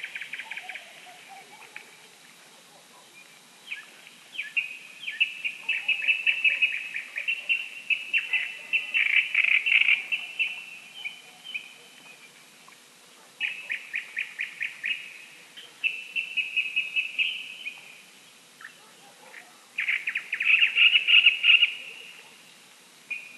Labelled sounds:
Water Rail (Rallus aquaticus)
- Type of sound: song